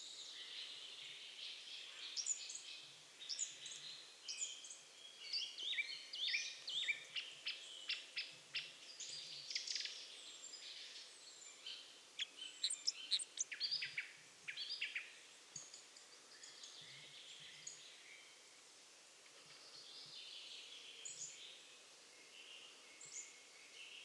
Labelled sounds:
Red Crossbill (Loxia curvirostra)